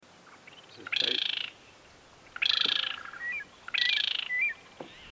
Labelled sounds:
Red-naped Bushshrike (Laniarius ruficeps)
- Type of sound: call
- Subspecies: rufinuchalis
- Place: Tsavo West National Park, Kenya
- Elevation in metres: 650
- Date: 2017-04-03 09:30
- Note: All my recordings of this species at this location/time are the same pair of birds